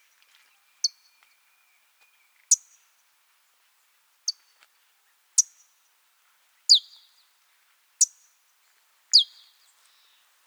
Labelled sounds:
Striped Sparrow (Oriturus superciliosus)
- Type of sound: call